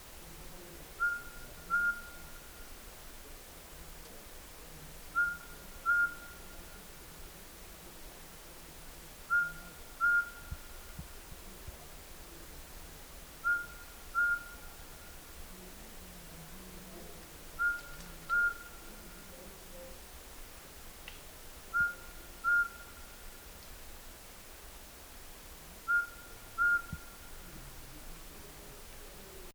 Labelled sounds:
Mountain Scops Owl (Otus spilocephalus)
- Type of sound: song